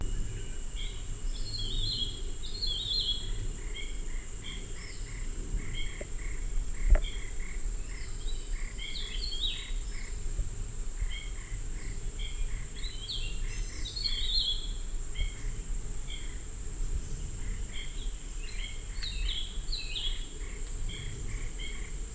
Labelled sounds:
Puff-backed Bulbul (Euptilotus eutilotus)
- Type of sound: Song
- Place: Planted Forests Zone, Wildlife Buffer, Sarawak, Malaysia
- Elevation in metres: 90
- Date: 2011-04-01 16:00